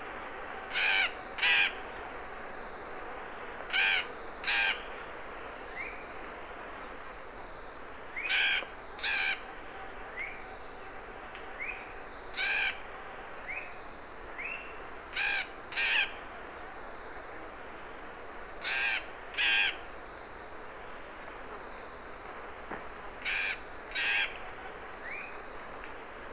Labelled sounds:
Rose-throated Tanager (Piranga roseogularis)
- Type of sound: call
- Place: Felipe Carillo, Quintana Roo, Mexico
- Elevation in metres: 0
- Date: 1998-11-19 09:00
- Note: ID certainty 100%. (Archiv. tape 70 side B track 3 seq. A)